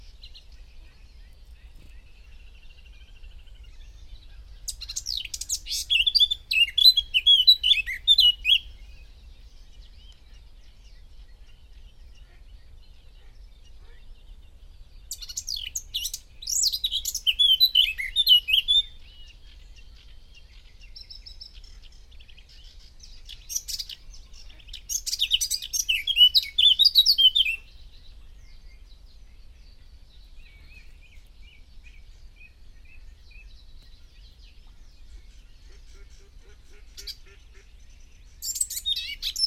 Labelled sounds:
Eurasian Blackcap (Sylvia atricapilla)
- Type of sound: song
- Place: Jakubovské rybníky, Slovakia
- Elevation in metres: 147
- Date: 2012-06-06 11:15